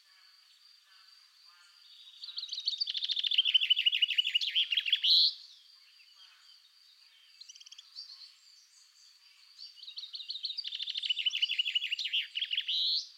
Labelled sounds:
Common Chaffinch (Fringilla coelebs)
- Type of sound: song